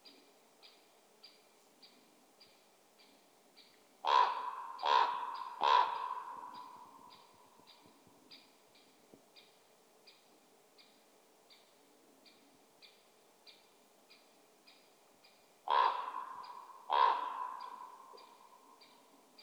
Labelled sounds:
Northern Raven (Corvus corax)